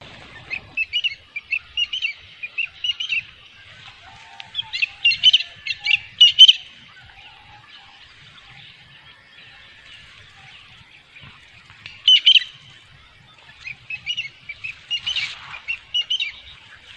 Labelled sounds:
Shelley's Francolin (Scleroptila shelleyi)
- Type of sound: flight call
- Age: adult
- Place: Mandegee farm, oloitoktok, Kenya
- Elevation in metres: 1500
- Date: 2021-01-27 18:57
- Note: two groups responding to each other in open fields